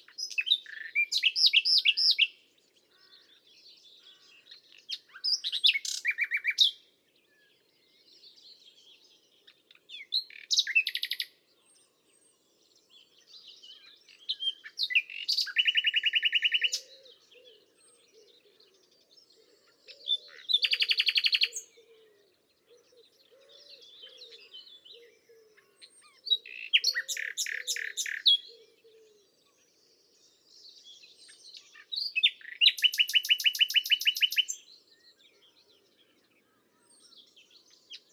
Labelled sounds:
Common Nightingale (Luscinia megarhynchos)
- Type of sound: song